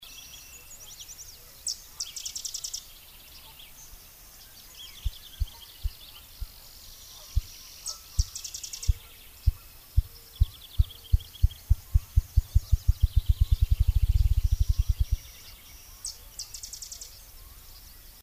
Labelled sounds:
Ruffed Grouse (Bonasa umbellus)
- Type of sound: drumming
- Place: Foam Lake No. 276 (near Margo), Division No. 10, Saskatchewan, Canada
- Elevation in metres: 550
- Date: 2013-06-05 06:00